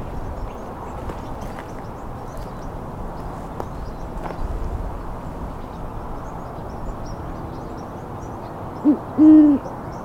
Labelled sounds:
Great Horned Owl (Bubo virginianus)
- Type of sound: song